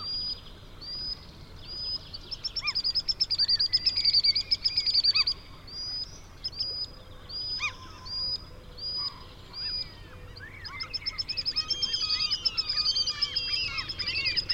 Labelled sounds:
Common Sandpiper (Actitis hypoleucos)